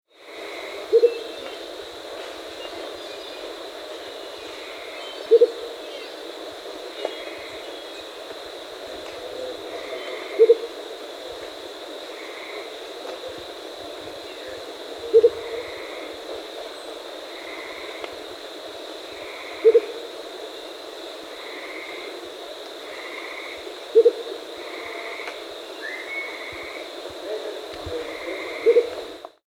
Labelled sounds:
Andean Motmot (Momotus aequatorialis)
- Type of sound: song
- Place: Bosque Bremen, Quindio, Colombia
- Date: 2010-01-03 09:15